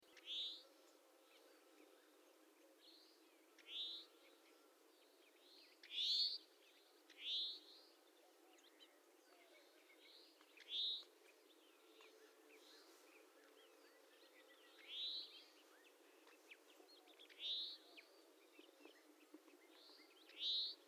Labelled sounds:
Spotted Towhee (Pipilo maculatus)
- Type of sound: call
- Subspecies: maculatus
- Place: Azumbilla, Nicolás Bravo, Puebla, Mexico
- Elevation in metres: 2200
- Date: 2021-12-22 07:30